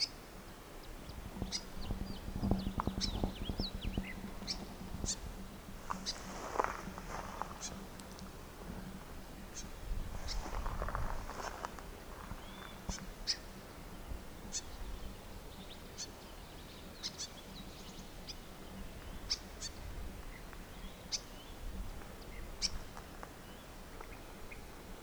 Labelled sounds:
Gurney's Sugarbird (Promerops gurneyi)
- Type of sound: call